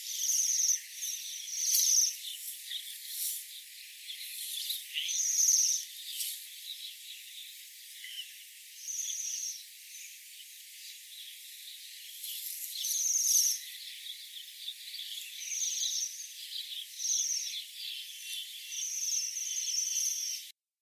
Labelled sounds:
Bohemian Waxwing (Bombycilla garrulus)
- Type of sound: call
- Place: Nieuwegein, Nieuwegein, Utrecht, Netherlands
- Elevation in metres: 0
- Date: 2013-01-13 15:45